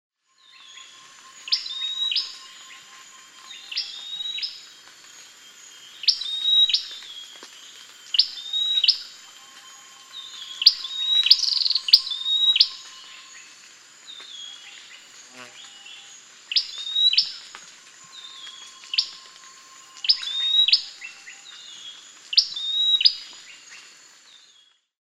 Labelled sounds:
Dark-necked Tailorbird (Orthotomus atrogularis)
- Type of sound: song
- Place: Klias Forest Reserve, Sabah, Borneo, Malaysia
- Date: 2017-02-01 06:30